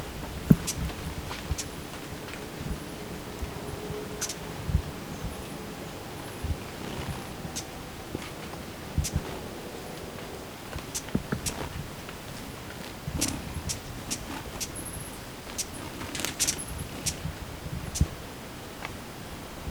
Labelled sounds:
Long-tailed Sylph (Aglaiocercus kingii)
- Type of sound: flight call
- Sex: male
- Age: adult
- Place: Trocha Mono, Reserva Abra Patricia-Alto Nieva, Amazonas, Peru
- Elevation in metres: 2300
- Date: 2022-11-14 15:30